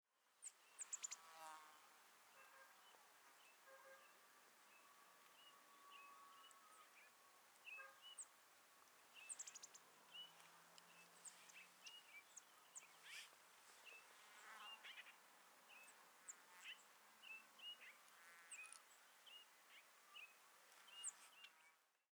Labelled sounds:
White-winged Grosbeak (Mycerobas carnipes)
- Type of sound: song
- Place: Zaamin Ultra (near Myk), Zaamin District, Jizzakh Region, Uzbekistan
- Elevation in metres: 2200
- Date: 2021-06-17 09:06